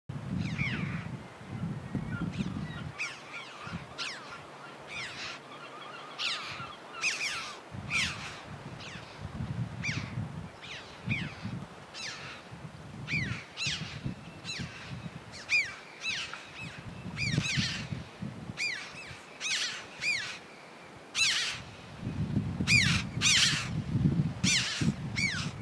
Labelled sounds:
Red-billed Chough (Pyrrhocorax pyrrhocorax)
- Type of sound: call, flight call
- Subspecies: pyrrhocorax
- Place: Ramsey Island, Pembrokeshire, Wales, United Kingdom
- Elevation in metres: 50
- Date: 2013-08-07 11:00
- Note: Group of 10 birds flying along cliff